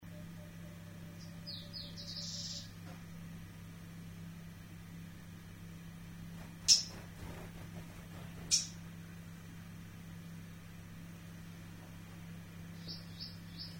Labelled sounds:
White-bellied Sunbird (Cinnyris talatala)
- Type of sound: call
- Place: Hoedspruit, South Africa
- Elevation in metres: 520
- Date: 2008-10-10 15:30
- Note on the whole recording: Female calling as she brings building material to nest and again as she departs. Male sings in back